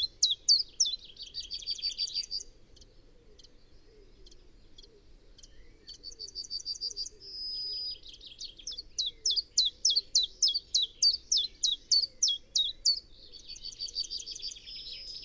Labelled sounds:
Common Chiffchaff (Phylloscopus collybita)
- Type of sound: call